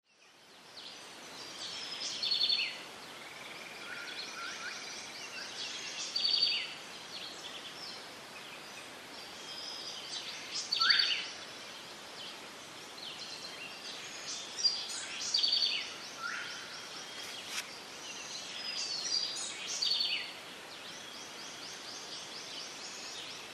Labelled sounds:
House Wren (Troglodytes aedon)
- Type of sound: song
- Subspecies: albicans
- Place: Reserva Natural La Ceiba (Zapotillo - Loja) Balsa Real, Ecuador
- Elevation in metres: 360
- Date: 2015-03-01 09:30